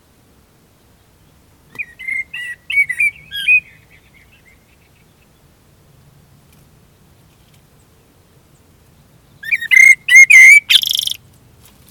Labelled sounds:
Common Blackbird (Turdus merula)
- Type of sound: song
- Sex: male
- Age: adult
- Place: Arrondissement de Castellane (near Vergons), Alpes-de-Haute-Provence, Provence-Alpes-Côte d'Azur, France
- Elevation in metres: 1700
- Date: 2022-05-13 08:08